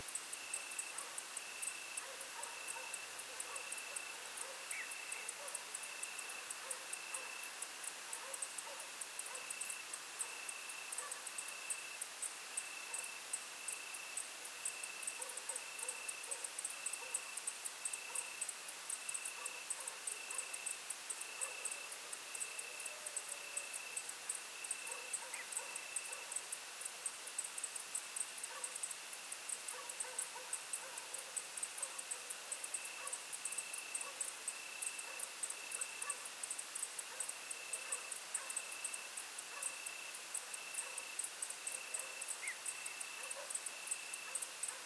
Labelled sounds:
Little Bittern (Ixobrychus minutus)
- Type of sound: nocturnal flight call
- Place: Solsonès (near Solsona), Lleida, Catalunya, Spain
- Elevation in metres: 700
- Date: 2020-09-18 01:00